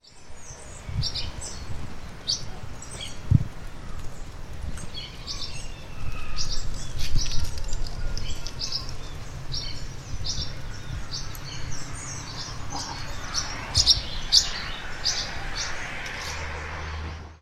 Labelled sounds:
Spectacled Parrotlet (Forpus conspicillatus)
- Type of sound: flight call
- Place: Corredor Ecológico La Dulcera // Sector La Bombonera, Pereira, Risaralda, Colombia
- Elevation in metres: 1400
- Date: 2019-03-05 09:30